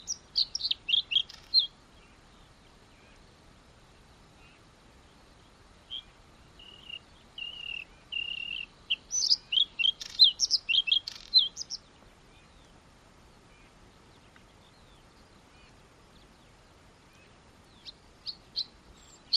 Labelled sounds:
Bluethroat (Luscinia svecica)
- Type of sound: song